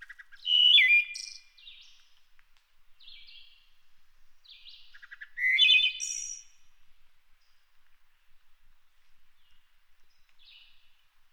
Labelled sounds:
Wood Thrush (Hylocichla mustelina)
- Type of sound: song